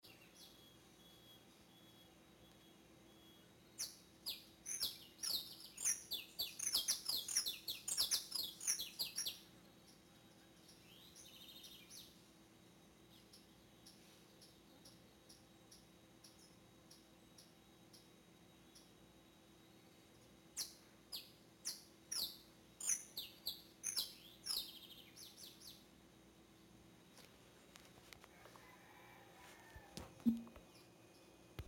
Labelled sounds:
Saffron Finch (Sicalis flaveola)
- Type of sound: song
- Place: Finca Montañita, Santa Rosa de Osos, Antioquia, Colombia
- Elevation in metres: 1100
- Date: 2021-05-08 10:34